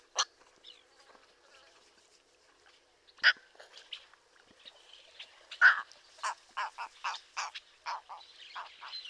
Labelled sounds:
Yellow-crowned Night Heron (Nyctanassa violacea)
- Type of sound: call
- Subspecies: bancrofti
- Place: Paredones, Ahome, Sinaloa, Mexico
- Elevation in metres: 0
- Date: 2020-07-03 09:30